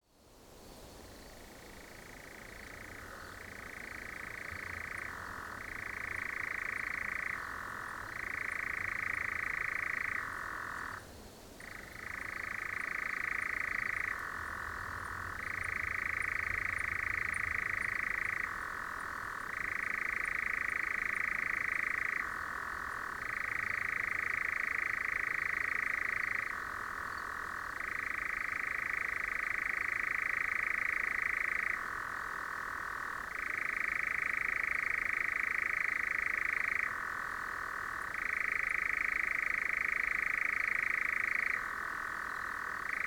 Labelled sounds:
European Nightjar (Caprimulgus europaeus)
- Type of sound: song
- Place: Axat, Aude, Occitanie, France
- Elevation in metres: 550
- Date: 2021-05-22 22:30
- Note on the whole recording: dc-r302 + en272 clippy stereo xlr